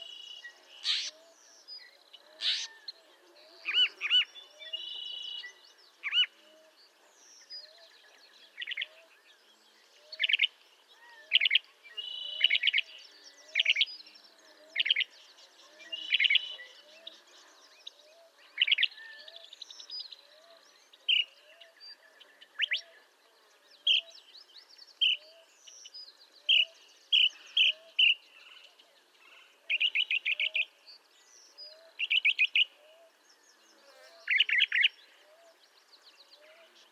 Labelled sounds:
Northern Mockingbird (Mimus polyglottos)
- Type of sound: song